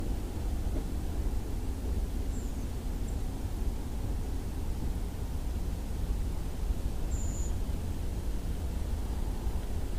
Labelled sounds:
Redwing (Turdus iliacus)
- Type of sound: flight call
- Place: Strandcamping Groede, camping in Zeeland direct aan zee (near Groede), Sluis, Zeeland, Netherlands
- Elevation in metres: 0
- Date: 2020-10-19 23:03